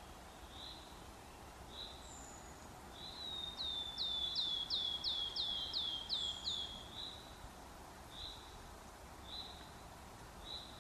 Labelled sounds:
Wood Warbler (Phylloscopus sibilatrix)